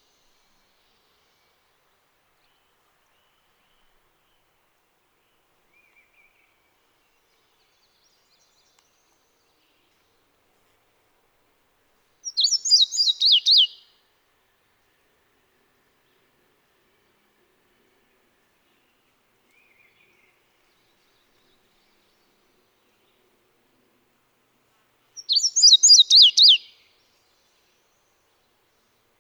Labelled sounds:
Indigo Bunting (Passerina cyanea)
- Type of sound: song